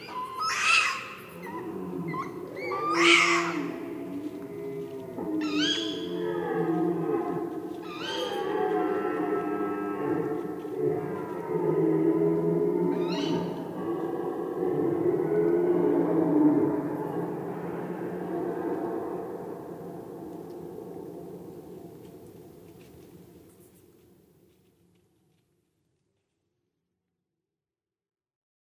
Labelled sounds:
Tawny Owl (Strix aluco)